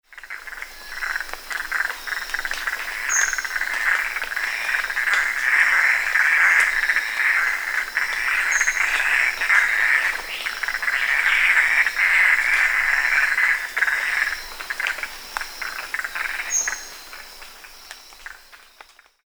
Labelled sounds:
Gilded Barbet (Capito auratus)
- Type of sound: chamado
- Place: Linha C-30, Brazil
- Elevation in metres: 100
- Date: 2018-07-07 08:05